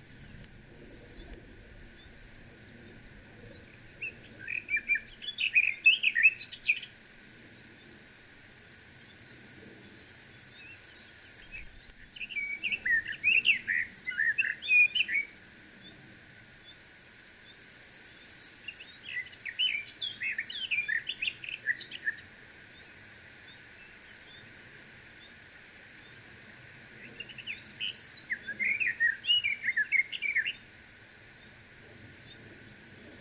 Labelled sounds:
Garden Warbler (Sylvia borin)
- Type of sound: song